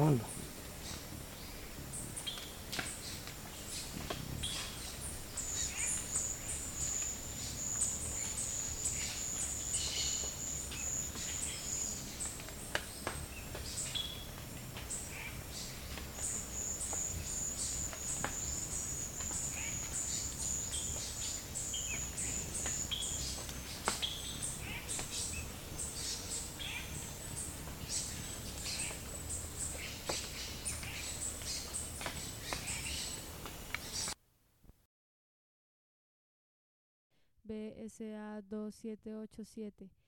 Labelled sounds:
Short-billed Honeycreeper (Cyanerpes nitidus)